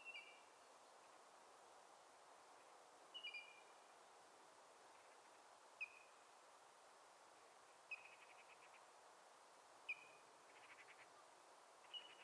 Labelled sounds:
Little Grebe (Tachybaptus ruficollis)
- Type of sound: call